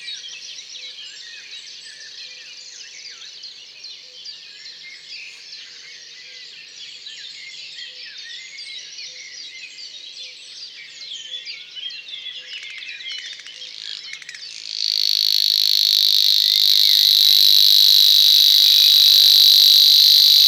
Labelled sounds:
Savi's Warbler (Locustella luscinioides)